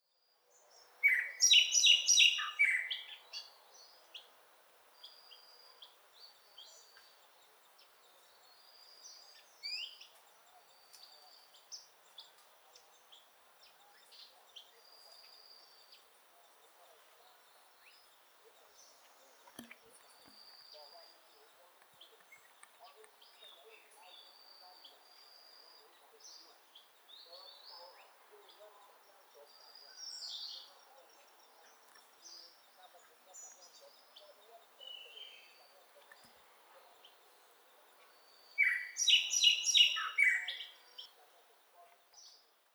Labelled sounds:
Lesser Racket-tailed Drongo (Dicrurus remifer)
- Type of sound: call, song
- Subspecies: tectirostris
- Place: Phou Phanang (Tun Wealth), Vientiane Prefecture, Laos
- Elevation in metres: 180
- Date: 2020-10-25 07:00
- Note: Seen only briefly; distinction from Greater Racket-tailed Drongo based on comparison with other recordings. Calling at start and towards end of recording